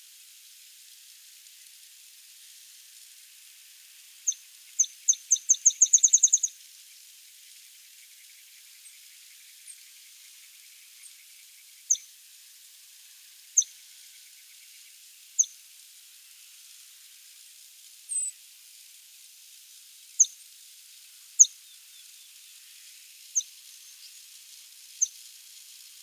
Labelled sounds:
Rufous-winged Sparrow (Peucaea carpalis)
- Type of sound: call
- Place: Topolobampo, Ahome, Sinaloa, Mexico
- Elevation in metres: 40
- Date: 2020-04-20 07:30